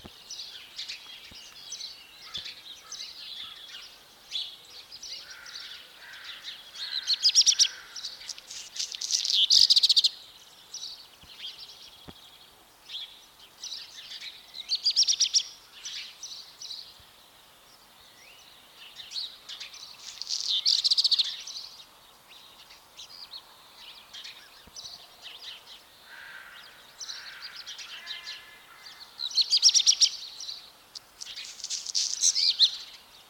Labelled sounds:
Black Redstart (Phoenicurus ochruros)
- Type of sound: song